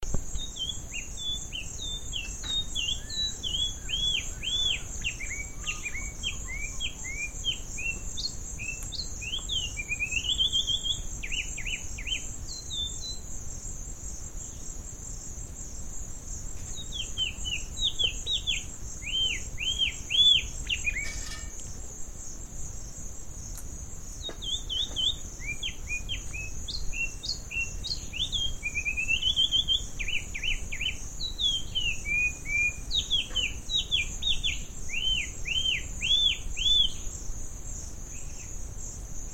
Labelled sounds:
Bearded Scrub Robin (Cercotrichas quadrivirgata)
- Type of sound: song
- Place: Brindavan River Camp, Zambezi River, Zambia
- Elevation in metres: 360
- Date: 2015-07-13 15:30